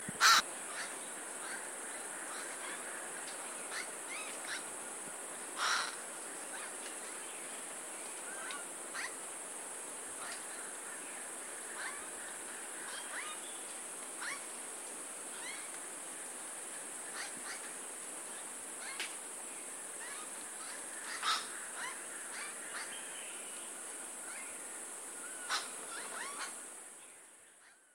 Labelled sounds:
Capuchin Babbler (Turdoides atripennis)
- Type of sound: call
- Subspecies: atripennis
- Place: Forêt classée du Mont Tonkoui, Man, Montagnes District, Ivory Coast
- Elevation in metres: 1100
- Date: 2022-01-26 08:00